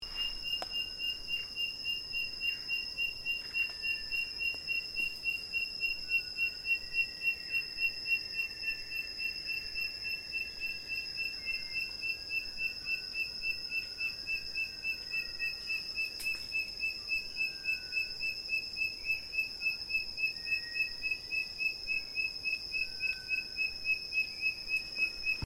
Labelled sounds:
Olive-green Camaroptera (Camaroptera chloronota)
- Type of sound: song
- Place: Mbam et Djerem National Park, WCS research station for Chimpanzee studies, main camp, Cameroon
- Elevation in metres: 750
- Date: 2019-03-04 08:30
- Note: Heard on forest interior and near the ground. Recording distance was 15 meters